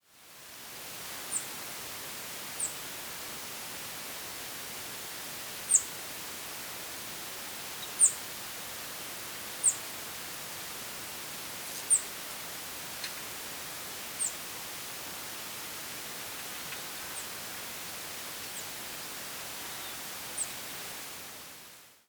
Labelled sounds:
Rock Bunting (Emberiza cia)
- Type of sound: call, flight call
- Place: Tanoeiro, Castro Marim, Faro, Portugal
- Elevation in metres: 80
- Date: 2020-09-09 19:35